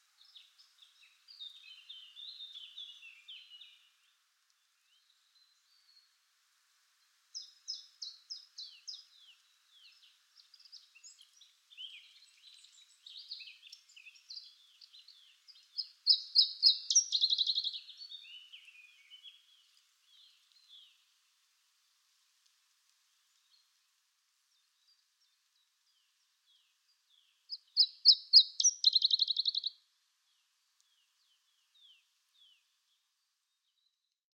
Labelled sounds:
Iberian Chiffchaff (Phylloscopus ibericus)